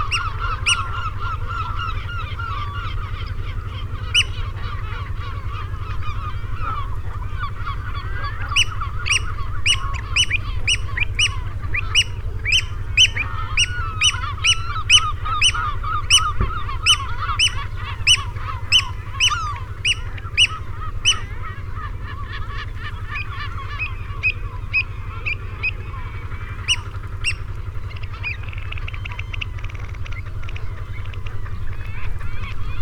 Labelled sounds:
Pied Avocet (Recurvirostra avosetta)